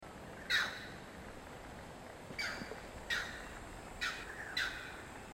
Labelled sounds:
Striated Heron (Butorides striata)
- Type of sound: call
- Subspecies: macrorhyncha
- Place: Tweed Heads South, New South Wales, Australia
- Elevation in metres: 0
- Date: 2014-12-30 07:30
- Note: A bird calling in flight